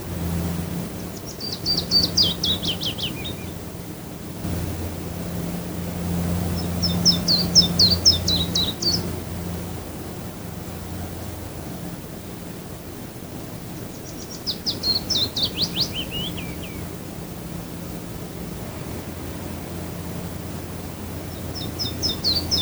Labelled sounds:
Willow Warbler (Phylloscopus trochilus)
- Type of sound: aberrant, mimicry/imitation, song
- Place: Horizon (near Villeneuve-d'Ascq), Nord, Hauts-de-France, France
- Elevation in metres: 40
- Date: 2021-04-14 09:30
- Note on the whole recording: Same bird as XC696466 Mixed songs of Phylloscopus trochilus and Phylloscopus collybita. I thought of an hybrid, but an aberrant trochilus seems more plausible Cut the long empty sequences between each song to have a shorter file Normalized at -3 dB